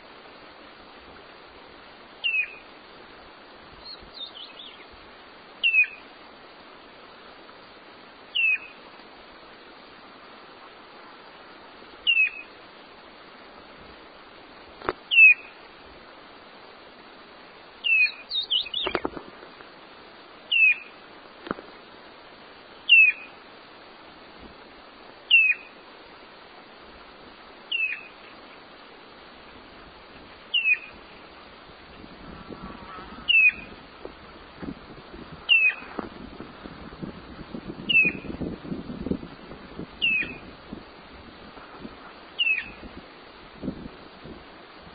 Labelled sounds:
Tawny Antpitta (Grallaria quitensis)
- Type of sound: song